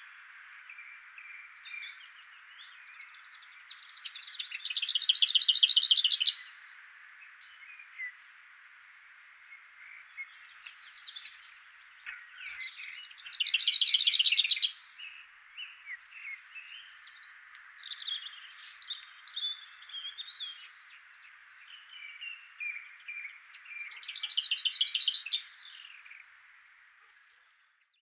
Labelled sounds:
Lesser Whitethroat (Curruca curruca)
- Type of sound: song